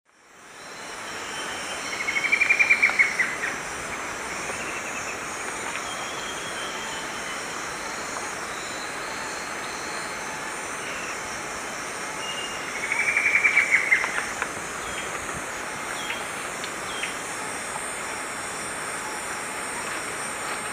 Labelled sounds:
Ancient Antwren (Herpsilochmus gentryi)
- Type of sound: song
- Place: Pastaza: Kapawi area, left bank Río Pastaza, Ecuador
- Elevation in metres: 250
- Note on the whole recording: Moore et al. 2013: Bird Sounds of Ecuador DVD Similar to natural song